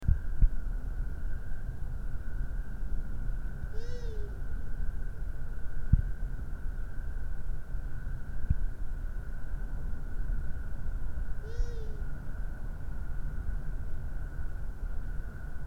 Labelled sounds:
Long-eared Owl (Asio otus)
- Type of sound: song
- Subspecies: otus
- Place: Dune reserve near Castricum, Noord-Holland, Netherlands
- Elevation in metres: 10
- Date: 2008-04-15 22:15
- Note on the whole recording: Bird was nesting in the tree it was singing in. Recorded from my window. Rather soft song